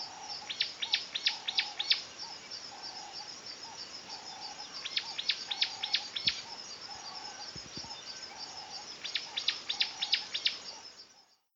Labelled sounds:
Grey-backed Camaroptera (Camaroptera brevicaudata)
- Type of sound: call